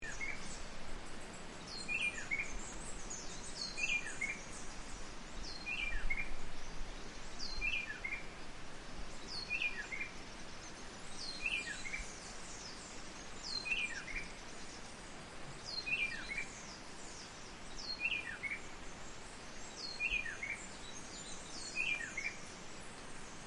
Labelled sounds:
Grey-breasted Wood Wren (Henicorhina leucophrys)
- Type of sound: song
- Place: Mindo, Pichincha, Ecuador
- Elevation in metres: 1200
- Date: 2011-04-19 06:24
- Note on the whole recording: repetitious song fragments - switches around halfway through